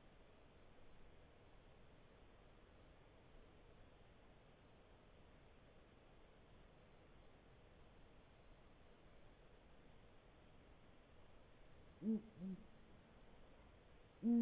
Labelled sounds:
Blakiston's Fish Owl (Bubo blakistoni)
- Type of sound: duet